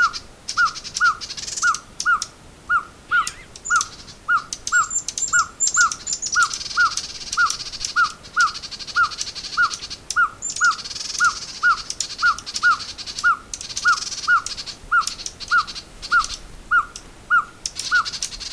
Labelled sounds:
Mountain Pygmy Owl (Glaucidium gnoma)
- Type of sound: song